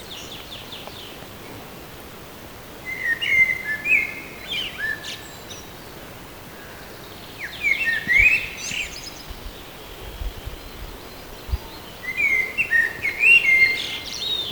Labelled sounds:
Common Blackbird (Turdus merula)
- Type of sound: song